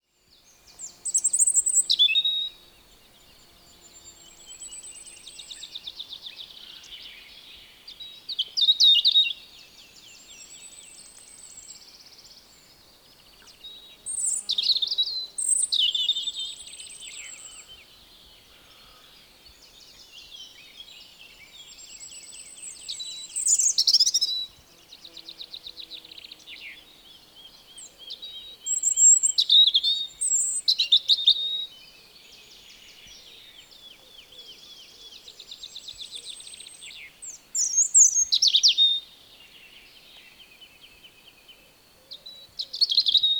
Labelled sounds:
European Robin (Erithacus rubecula)
- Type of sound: song
- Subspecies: rubecula
- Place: Termes, Lozère, Languedoc-Roussillon Midi-Pyrénées, France
- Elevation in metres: 1200
- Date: 2016-06-05 10:15
- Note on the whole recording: Same bird as XC329746